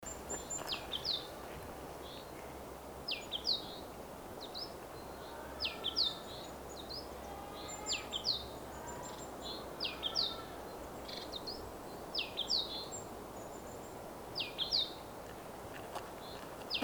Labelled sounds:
Coal Tit (Periparus ater)
- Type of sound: song
- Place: Oukaïmeden, Al Haouz, Marrakech-Safi, Morocco
- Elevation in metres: 2600
- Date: 2017-04-02 13:00